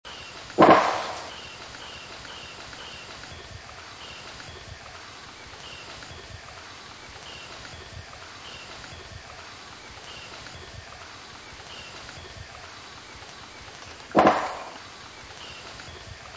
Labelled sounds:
Pale-billed Woodpecker (Campephilus guatemalensis)
- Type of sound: drum-natural interval
- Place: Intersection Sylvester Road/Bajo Trail, Chan Chich, Belize
- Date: 2000-03-26